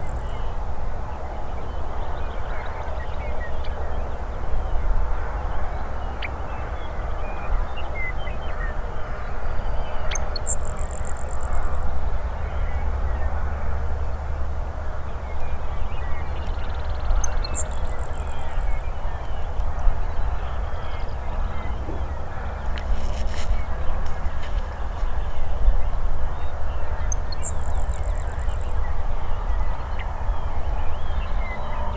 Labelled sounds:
Grasshopper Sparrow (Ammodramus savannarum)
- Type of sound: song